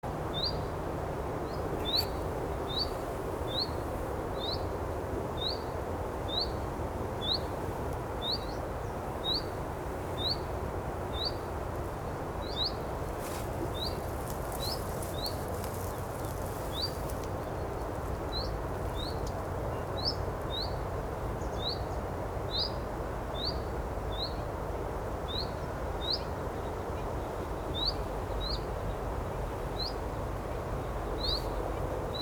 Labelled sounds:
Common Redstart (Phoenicurus phoenicurus)
- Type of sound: call
- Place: Cheboksary, gorod Cheboksary, Республика Чувашская - Чувашия, Russian Federation
- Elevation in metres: 190
- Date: 2013-10-07 08:30